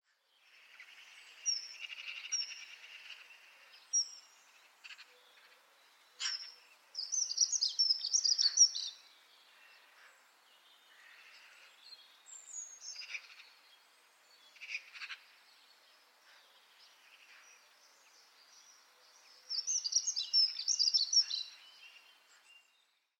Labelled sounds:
Dunnock (Prunella modularis)
- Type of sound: call, song
- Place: Coulaines, Sarthe, Pays de la Loire, France
- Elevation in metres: 50
- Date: 2024-02-18 08:00